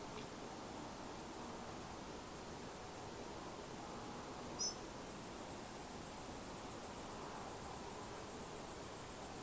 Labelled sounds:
Spotted Flycatcher (Muscicapa striata)
- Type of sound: nocturnal flight call
- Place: Põlde (near Kaasiku), Saue Parish, Harju maakond, Estonia
- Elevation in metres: 40
- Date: 2020-09-01 01:30